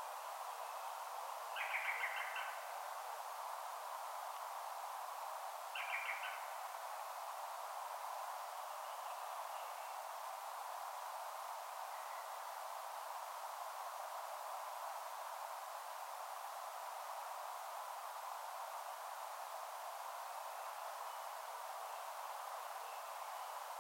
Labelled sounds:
European Green Woodpecker (Picus viridis)